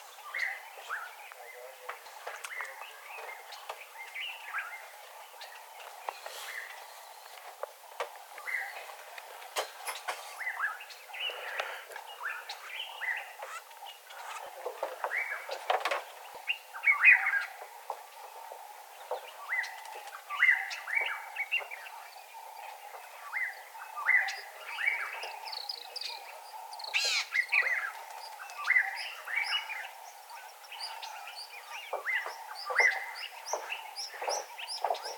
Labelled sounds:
Black-headed Oriole (Oriolus larvatus)
- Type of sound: call
- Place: Babati, Manyara Region, Tanzania
- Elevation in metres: 1200
- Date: 2018-06-14 07:30
- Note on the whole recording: Different Calls recorded from Maweninga camp's restaurant at 7h. Slate-colored Boubou? BulbuL? Thank you for help. Bernard identification by Thibaut Chansac